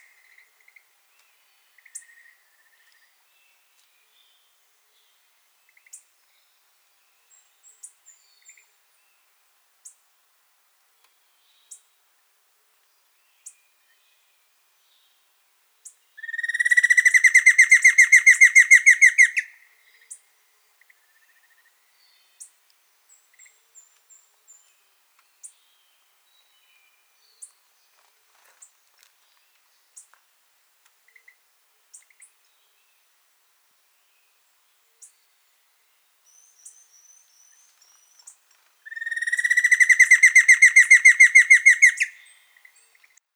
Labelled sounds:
Giant Antshrike (Batara cinerea)
- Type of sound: song